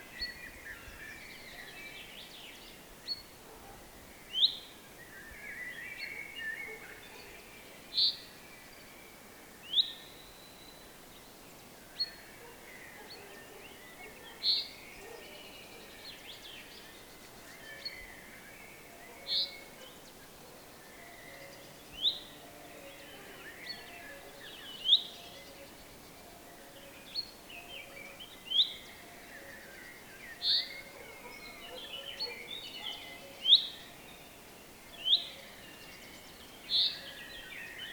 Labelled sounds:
Common Chaffinch (Fringilla coelebs)
- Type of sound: call